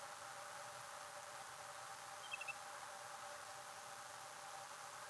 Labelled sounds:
Little Grebe (Tachybaptus ruficollis)
- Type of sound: call
- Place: Tacumshin Lake (East End), County Wexford, Ireland
- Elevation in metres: 0
- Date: 2024-02-23 06:00